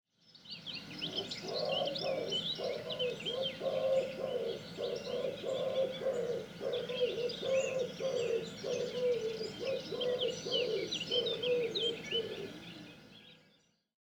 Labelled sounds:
Common Wood Pigeon (Columba palumbus)
- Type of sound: aberrant, song
- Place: Cordes-sur-Ciel, Tarn, Occitanie, France
- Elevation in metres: 280
- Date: 2022-07-08 05:30
- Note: d100 + esm aom5024